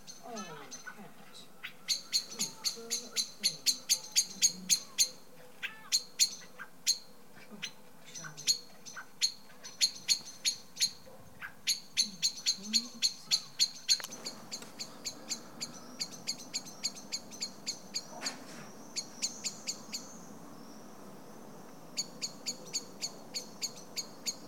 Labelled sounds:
Common Blackbird (Turdus merula)
- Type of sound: alarm call